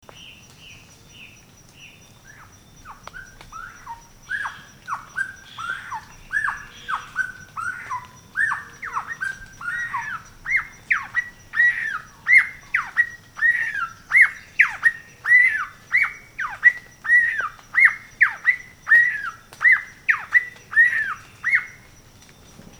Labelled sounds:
Rufous-backed Wren (Campylorhynchus capistratus)
- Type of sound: duet, song
- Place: PN Santa Rosa, Guanacaste, Costa Rica
- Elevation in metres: 300
- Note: matched duet song, male then female